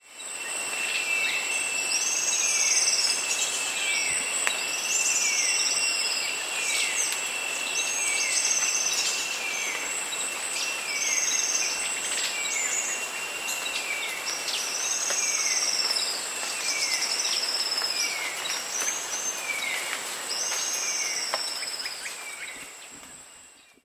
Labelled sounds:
Brown-bellied Stipplethroat (Epinecrophylla gutturalis)
- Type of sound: song
- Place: Km 19, road D6, Roura, French Guiana
- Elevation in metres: 220
- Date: 2019-08-22 15:00